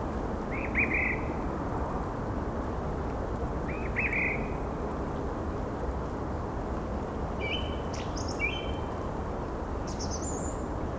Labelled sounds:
Song Thrush (Turdus philomelos)
- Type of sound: song